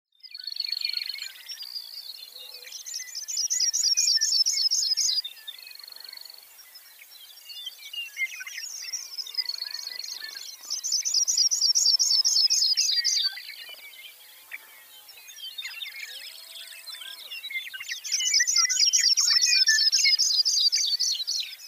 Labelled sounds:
Sprague's Pipit (Anthus spragueii)
- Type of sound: flight song
- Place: BLM grasslands, north of Glasgow, Valley County, Montana, United States
- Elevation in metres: 850
- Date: 2015-06-05 05:58
- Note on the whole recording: song high overhead at sunrise